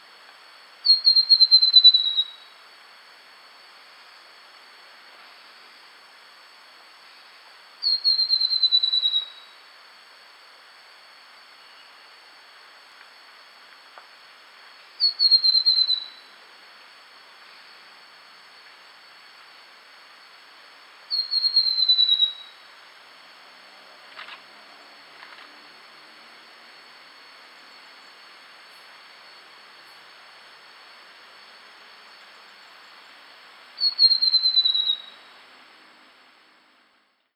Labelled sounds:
Grey-throated Babbler (Stachyris nigriceps)